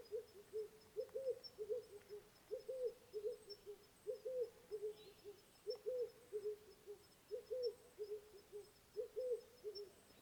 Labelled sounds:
Red-eyed Dove (Streptopelia semitorquata)
- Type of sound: call
- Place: Al Dair, Jazan, Saudi Arabia
- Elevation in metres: 1100
- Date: 2020-07-27 10:30
- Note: A few birds calling in this spot